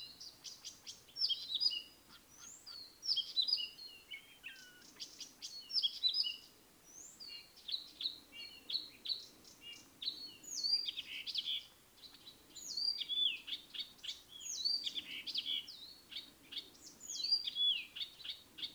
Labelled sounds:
Blyth's Reed Warbler (Acrocephalus dumetorum)
- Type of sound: song